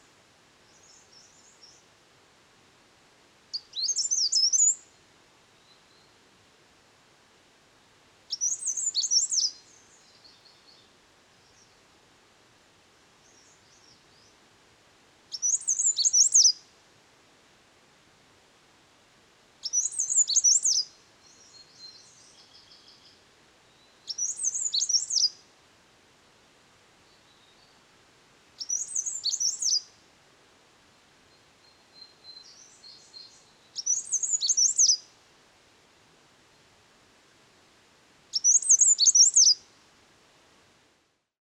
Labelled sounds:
Grey-hooded Warbler (Phylloscopus xanthoschistos)
- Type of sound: song